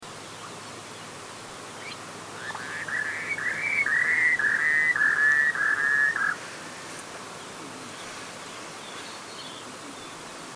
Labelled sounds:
Rock Sandpiper (Calidris ptilocnemis)
- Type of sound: flight call, display
- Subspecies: ptilocnemis
- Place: St. Paul Island, Pribilof's, Alaska, United States
- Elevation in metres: 60
- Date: 2015-05-26 13:02